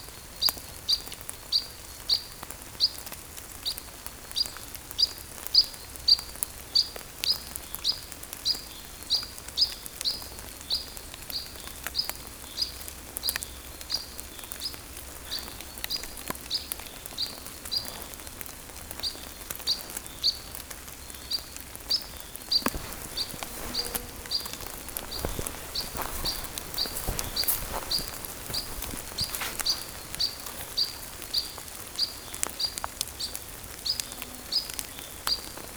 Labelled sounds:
European Pied Flycatcher (Ficedula hypoleuca)
- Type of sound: alarm call